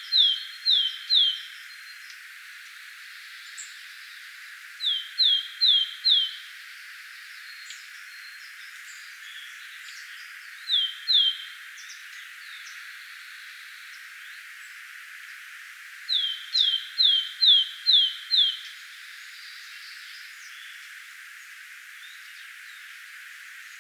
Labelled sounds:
Willow Tit (Poecile montanus)
- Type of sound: song